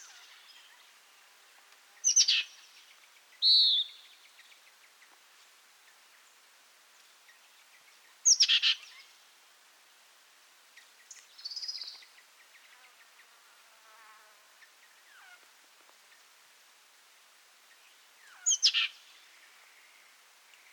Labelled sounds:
Oak Titmouse (Baeolophus inornatus)
- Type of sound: call